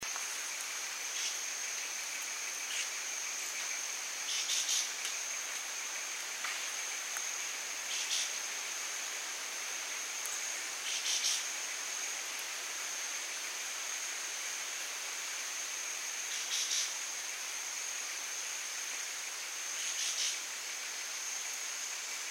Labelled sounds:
Golden-sided Euphonia (Euphonia cayennensis)
- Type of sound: call
- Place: ZF3, Km 41, Manaus, Brazil
- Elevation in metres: 130
- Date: 2015-09-10 16:00
- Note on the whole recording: Response to playback from a bird about 8-10m up in trees beside a huge emergent tree along road. Recorded simultaneously by Bret Whitney